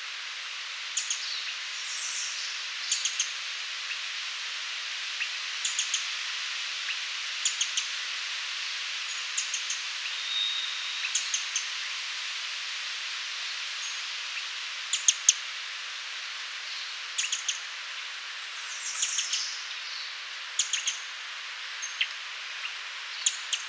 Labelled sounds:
Swainson's Thrush (Catharus ustulatus)
- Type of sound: call